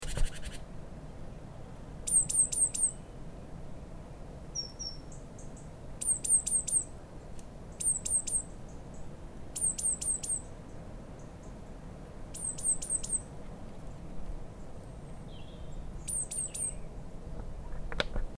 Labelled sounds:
Great Tit (Parus major)
- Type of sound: call
- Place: Great Britain (near Ramsey), Cambridgeshire, England, United Kingdom
- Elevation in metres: 0
- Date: 2020-02-19 09:00
- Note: Bird calling in willows at edge of fen